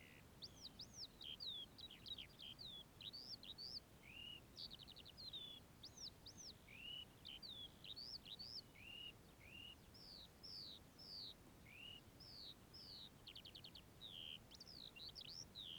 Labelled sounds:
Eurasian Skylark (Alauda arvensis)
- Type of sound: song